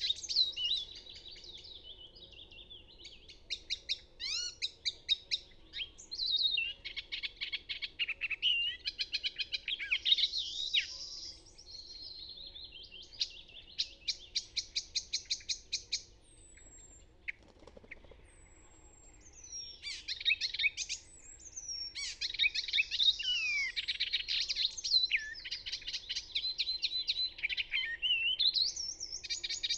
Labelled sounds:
Icterine Warbler (Hippolais icterina)